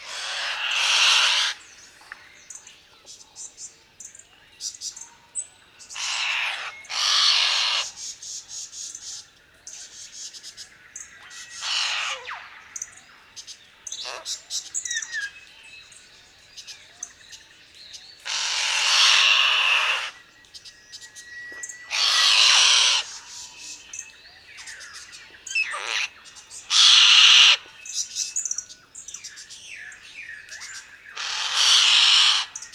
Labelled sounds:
Satin Bowerbird (Ptilonorhynchus violaceus)
- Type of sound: call